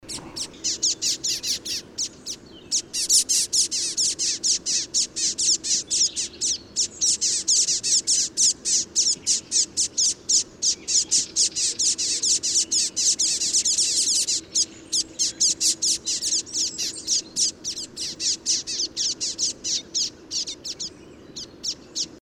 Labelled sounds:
Common Waxbill (Estrilda astrild)
- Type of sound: call
- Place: El Baix Llobregat (near Abrera), Barcelona, Catalunya, Spain
- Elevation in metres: 90
- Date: 2017-11-25 09:00
- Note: Flock , 10-15 individuals